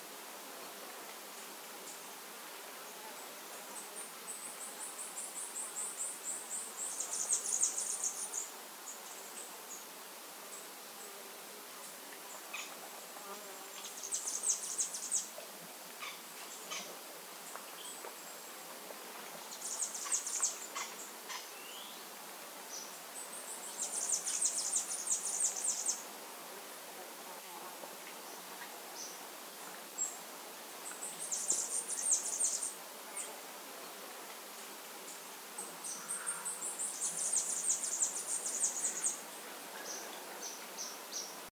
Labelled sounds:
Bananaquit (Coereba flaveola)